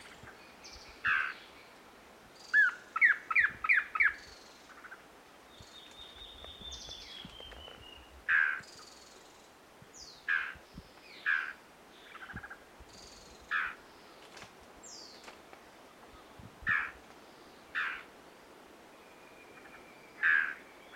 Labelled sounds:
Blackish Antbird (Cercomacroides nigrescens)